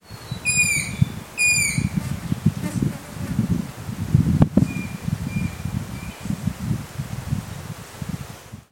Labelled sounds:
Yellow-browed Woodpecker (Piculus aurulentus)
- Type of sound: call
- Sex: female, male
- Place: São Francisco Xavier, São José dos Campos, São Paulo state, Brazil
- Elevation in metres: 1600
- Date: 2013-08-23 09:00
- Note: Calls of a couple. First male after female. Recorded in primary forest